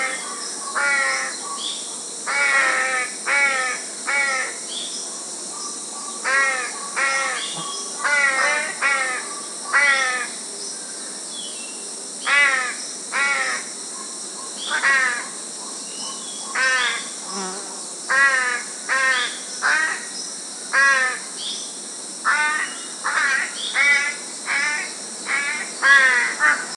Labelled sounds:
Large-billed Crow (Corvus macrorhynchos)
- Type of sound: call